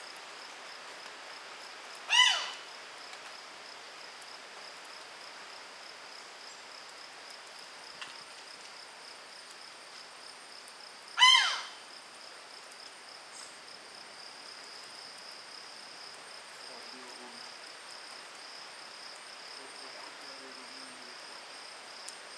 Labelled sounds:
Guianan Cock-of-the-rock (Rupicola rupicola)
- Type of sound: call, song
- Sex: male
- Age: adult
- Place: Urania, Mitú, Colombia
- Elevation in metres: 170
- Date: 2023-03-03 10:47